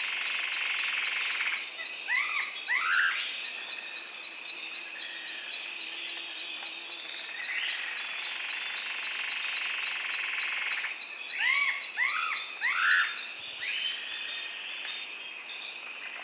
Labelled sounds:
Cryptic Treehunter (Cichlocolaptes mazarbarnetti)
- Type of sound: dawn song